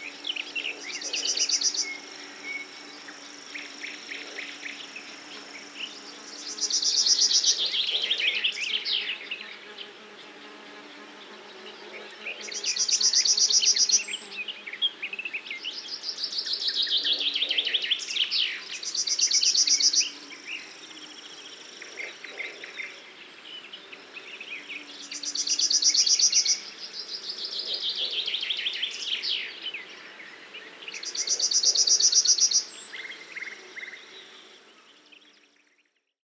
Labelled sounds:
Yellowhammer (Emberiza citrinella)
- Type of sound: song